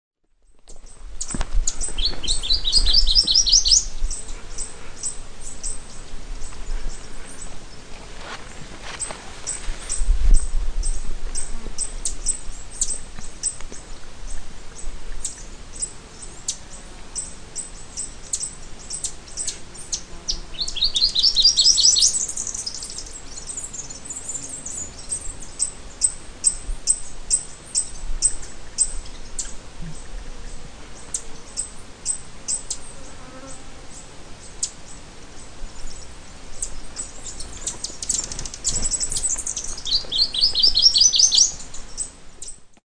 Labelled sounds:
Black-crested Warbler (Myiothlypis nigrocristata)
- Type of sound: song
- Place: Sabana Rubia, Perijá, mpio. Manaure, depto. Cesar, Colombia
- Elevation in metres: 2900
- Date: 2019-08-16 08:00